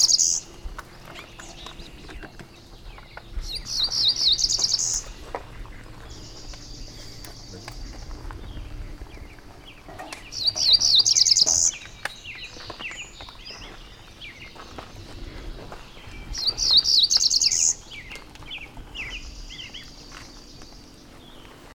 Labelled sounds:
Cerulean Warbler (Setophaga cerulea)
- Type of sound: song